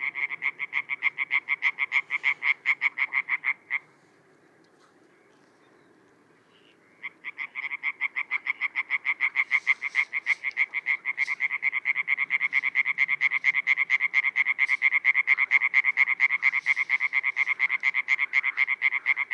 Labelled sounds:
Common Tree Frog (Hyla arborea)
- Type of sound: advertisement call